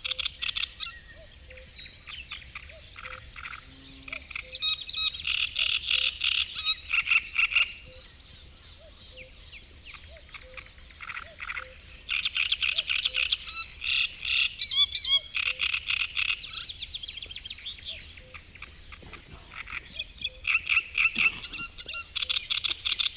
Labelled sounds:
Marsh Frog (Pelophylax ridibundus)
- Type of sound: advertisement call